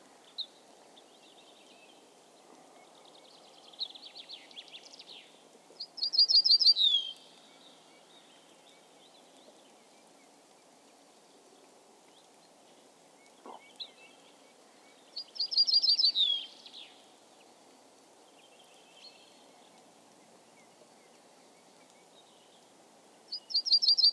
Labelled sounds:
Ortolan Bunting (Emberiza hortulana)